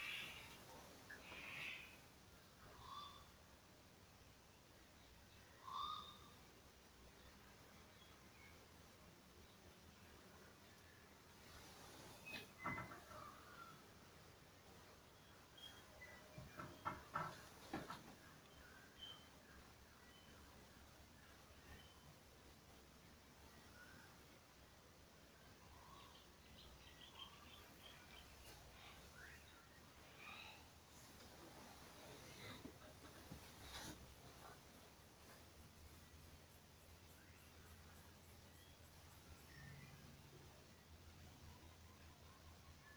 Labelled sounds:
Channel-billed Cuckoo (Scythrops novaehollandiae)